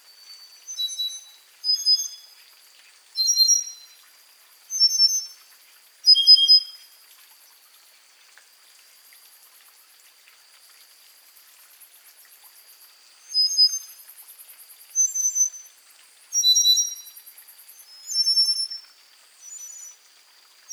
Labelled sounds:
Andean Solitaire (Myadestes ralloides)
- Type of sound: song